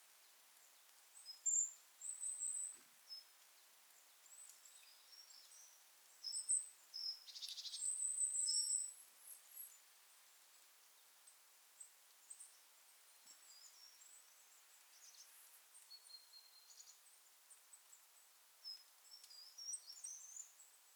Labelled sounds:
Goldcrest (Regulus regulus)
- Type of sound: call, song
- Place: Lower Saxony (near Quendorf), Niedersachsen, Germany
- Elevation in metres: 60
- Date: 2017-01-14 13:55